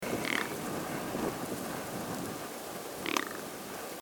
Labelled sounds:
Rock Ptarmigan (Lagopus muta)
- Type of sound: call
- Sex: male
- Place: Nome-Kougarok Road, Nome, Alaska, United States
- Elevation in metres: 100
- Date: 2015-06-01 08:39